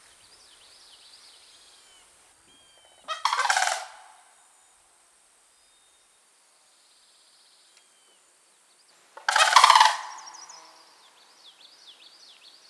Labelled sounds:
Sandhill Crane (Antigone canadensis)
- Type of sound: call